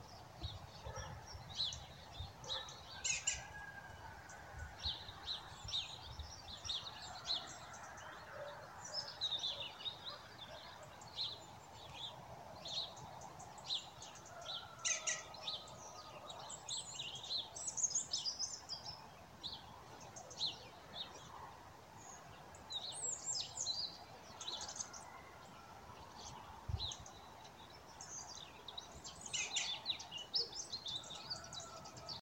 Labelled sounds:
European Green Woodpecker (Picus viridis)
- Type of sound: call